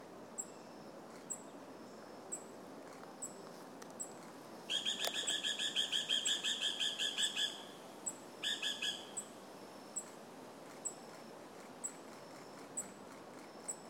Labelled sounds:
Golden-olive Woodpecker (Colaptes rubiginosus)
- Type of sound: call
- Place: RNA Arrierito Anioqueño, Colombia
- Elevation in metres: 1600
- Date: 2014-08-20 09:30